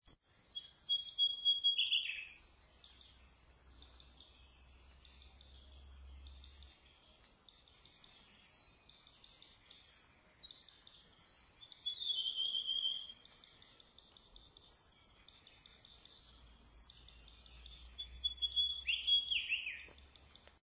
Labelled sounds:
Grey-bellied Tesia (Tesia cyaniventer)
- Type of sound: song
- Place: Kechuperi, West Sikkim, Sikkim, India
- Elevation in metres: 1800
- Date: 2015-06-01 10:30